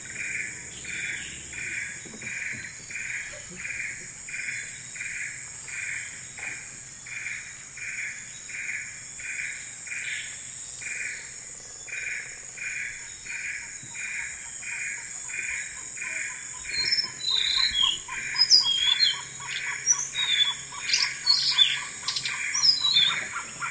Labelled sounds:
Malaysian Blue Flycatcher (Cyornis turcosus)
- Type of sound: song
- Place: Tenegang tributary, Lower Kinabatangan River, Sabah, Borneo, Malaysia
- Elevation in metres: 10
- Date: 2013-08-22 08:00